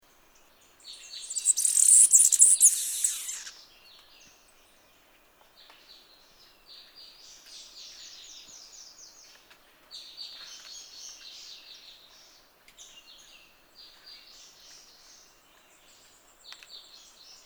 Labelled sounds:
Slaty Finch (Haplospiza rustica)
- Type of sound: song
- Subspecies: rustica
- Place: Chical road, Carchi, Ecuador
- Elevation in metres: 2150
- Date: 2011-08-01 07:00
- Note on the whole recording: natural vocalization; song from a male bird in some seeding bamboo